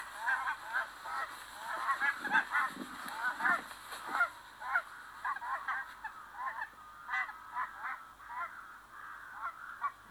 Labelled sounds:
Barnacle Goose (Branta leucopsis)
- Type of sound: call, flight call
- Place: Céaux, Manche, Normandie, France
- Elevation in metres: 10
- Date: 2011-02-13 09:00
- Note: Groupe hivernant sur le pré-salé